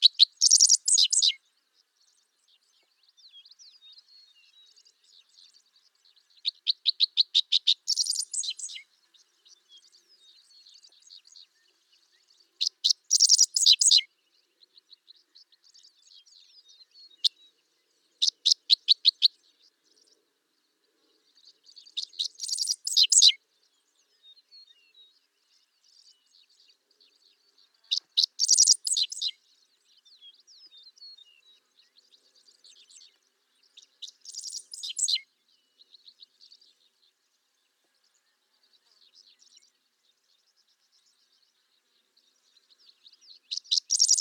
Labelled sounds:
Dickcissel (Spiza americana)
- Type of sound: song